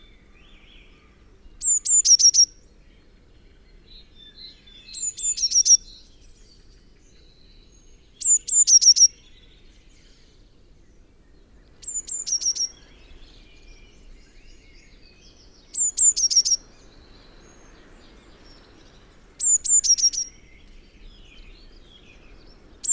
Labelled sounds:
Eurasian Blue Tit (Cyanistes caeruleus)
- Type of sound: song
- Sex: male
- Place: Ryedale District (near Helperthorpe), North Yorkshire, England, United Kingdom
- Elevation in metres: 80
- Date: 2014-04-09 05:52
- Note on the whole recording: Blue tit song ... not filtered ... parabolic ... windy